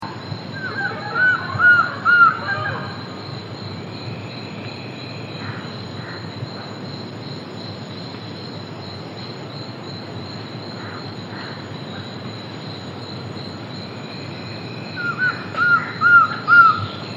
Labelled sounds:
Collared Trogon (Trogon collaris)
- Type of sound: song
- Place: Chalalan; Madidi NP, La Paz, Bolivia
- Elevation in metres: 350
- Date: 1998-02-17 7:14